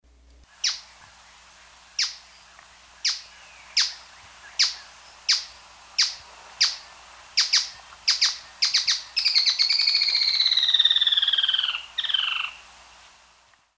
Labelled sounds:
Ash-colored Tapaculo (Myornis senilis)
- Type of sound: song
- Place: Loja: Cajanuma, Ecuador
- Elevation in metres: 2850